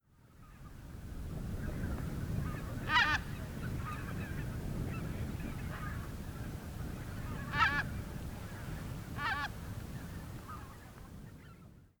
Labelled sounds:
Greater White-fronted Goose (Anser albifrons)
- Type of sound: flight call
- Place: Amara, Comuna Balta Albă, Județul Buzău, Romania
- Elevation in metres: 30
- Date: 2019-11-25 15:30